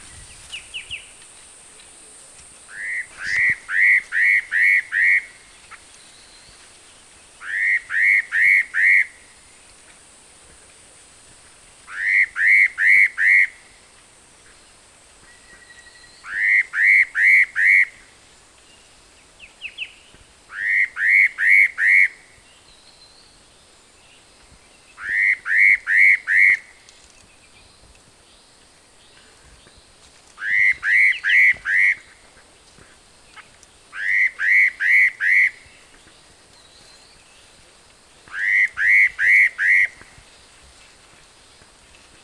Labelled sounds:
Spot-breasted Parrotbill (Paradoxornis guttaticollis)
- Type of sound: call
- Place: Doi Lang West Slope, Doi Pha Hom Pok National Park, Fang, Chiang Mai, Thailand
- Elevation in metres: 1700
- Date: 2014-02-26 15:30
- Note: One in tall grasses on open evergreen slope at 1650m